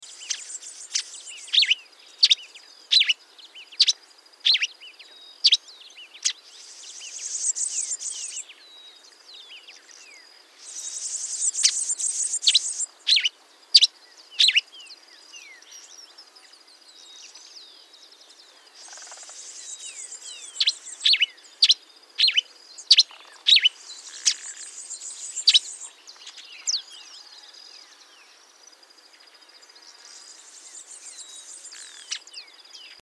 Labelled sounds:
Cinereous Finch (Piezorina cinerea)
- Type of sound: song
- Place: Chao, Trujillo, Peru
- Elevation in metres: 300
- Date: 2010-01-12 05:55